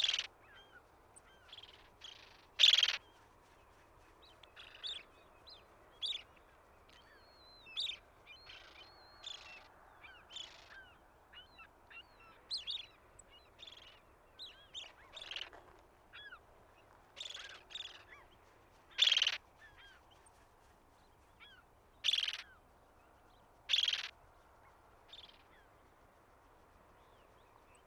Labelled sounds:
Aleutian Tern (Onychoprion aleuticus)
- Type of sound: call